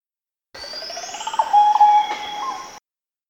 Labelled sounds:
Green Oropendola (Psarocolius viridis)
- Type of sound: song
- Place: BDFFP, Amazonas state, Brazil
- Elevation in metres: 110